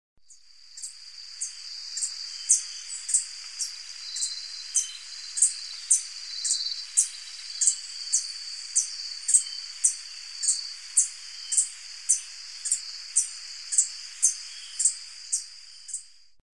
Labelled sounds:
White-tipped Sicklebill (Eutoxeres aquila)
- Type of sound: song
- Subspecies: heterurus
- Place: El Oro: upper Buenaventura reserve, Ecuador
- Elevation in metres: 900